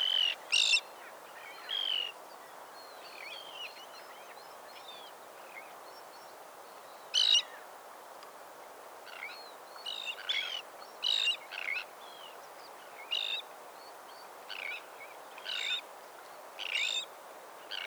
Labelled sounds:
Sandwich Tern (Thalasseus sandvicensis)
- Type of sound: flight call